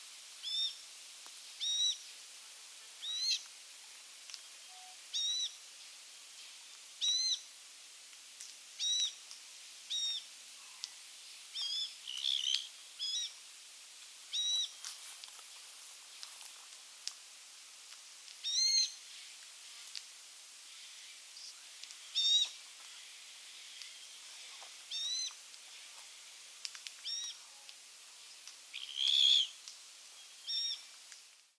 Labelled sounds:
Glossy Black Cockatoo (Calyptorhynchus lathami)